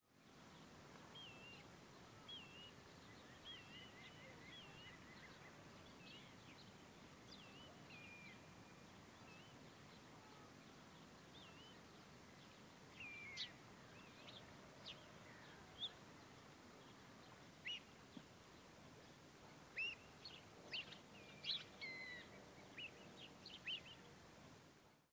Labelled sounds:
Grey Plover (Pluvialis squatarola)
- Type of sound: call
- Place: Setúbal Municipality, Setubal, Portugal
- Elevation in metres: 0
- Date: 2021-12-29 13:30